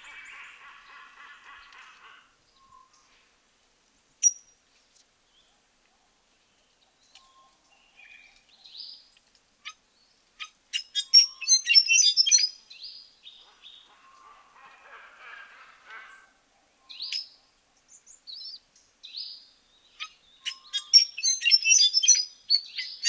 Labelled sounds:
Sharpe's Starling (Poeoptera sharpii)